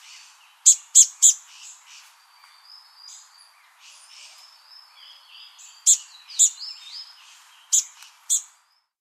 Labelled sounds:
Golden-crowned Warbler (Basileuterus culicivorus)
- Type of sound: call
- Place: Itatiaia national Park - Aldeia dos Pássaros, Brazil
- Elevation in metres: 1000
- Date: 2016-08-28 13:00